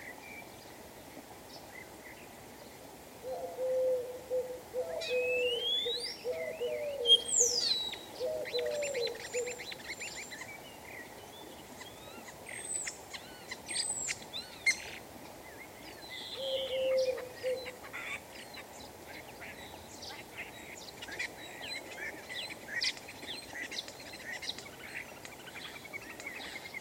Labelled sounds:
Common Starling (Sturnus vulgaris)